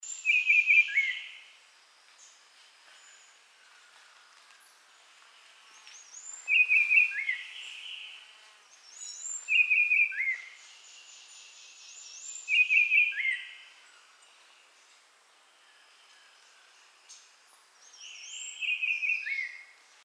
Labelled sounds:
White-breasted Wood Wren (Henicorhina leucosticta)
- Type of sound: song
- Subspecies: prostheleuca
- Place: Reserva de la Biosfera Selva el Ocote, Chiapas, Mexico
- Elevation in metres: 800
- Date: 2015-03-20 10:08